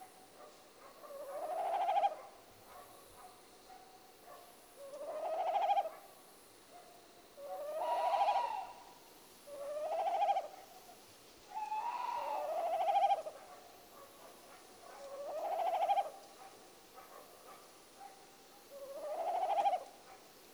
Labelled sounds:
Tawny Owl (Strix aluco)